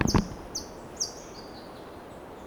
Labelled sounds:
Seychelles Fody (Foudia sechellarum)
- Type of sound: subsong
- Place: Cousin Island Special Reserve, Seychelles
- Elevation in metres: 20
- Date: 2022-02-28 10:00